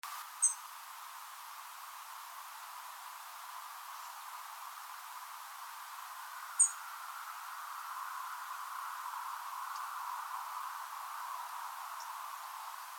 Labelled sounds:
European Robin (Erithacus rubecula)
- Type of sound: call
- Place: augsburg-siebentischwald-ehem. behringer hof, Germany
- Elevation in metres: 500
- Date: 2016-12-13